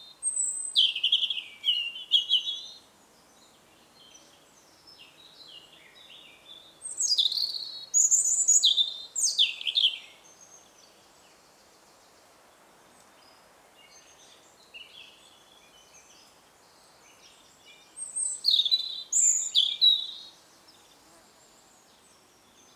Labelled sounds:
European Robin (Erithacus rubecula)
- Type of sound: song